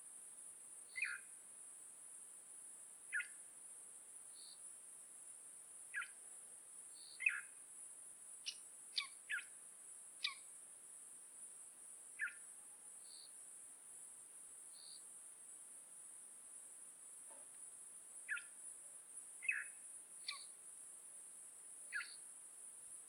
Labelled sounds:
Fork-tailed Drongo (Dicrurus adsimilis)
- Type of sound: song